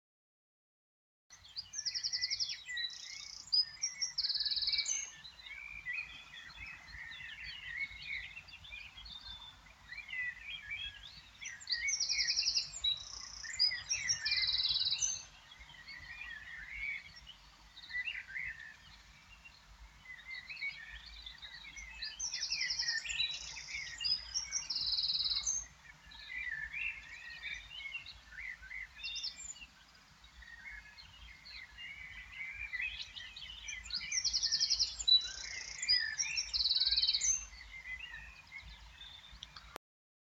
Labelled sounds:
Eurasian Wren (Troglodytes troglodytes)
- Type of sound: song
- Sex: male
- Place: Aalst, Oost-Vlaanderen, Vlaanderen, Belgium
- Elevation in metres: 10
- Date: 2016-05-06 5:29